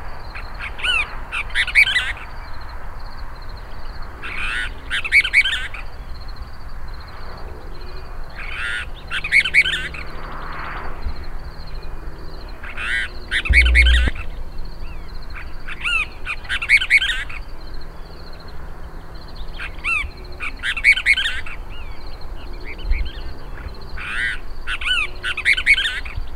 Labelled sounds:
Cassin's Kingbird (Tyrannus vociferans)
- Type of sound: dawn song